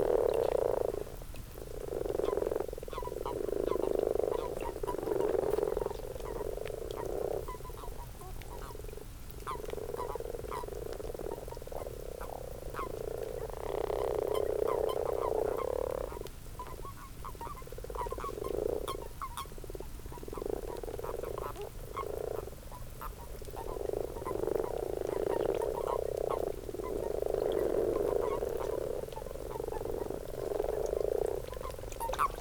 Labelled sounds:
Common Frog (Rana temporaria)
- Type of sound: advertisement call